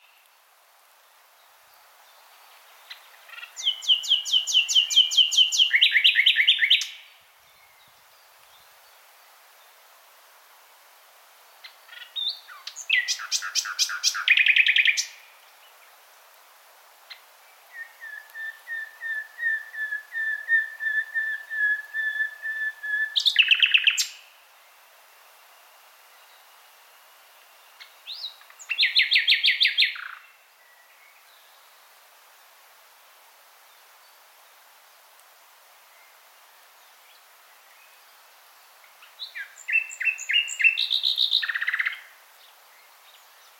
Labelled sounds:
Common Nightingale (Luscinia megarhynchos)
- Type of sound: song
- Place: Chiddingfold Forest, Surrey, England, United Kingdom
- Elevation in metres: 70
- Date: 2020-04-19 16:15